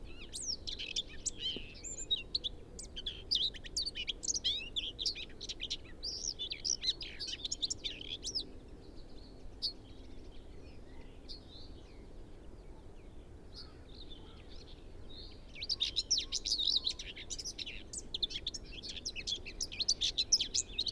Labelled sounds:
Common Whitethroat (Curruca communis)
- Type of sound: call, song
- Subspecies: communis
- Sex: male
- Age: adult
- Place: Ryedale District (near Helperthorpe), North Yorkshire, England, United Kingdom
- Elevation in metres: 80
- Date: 2021-06-05 05:27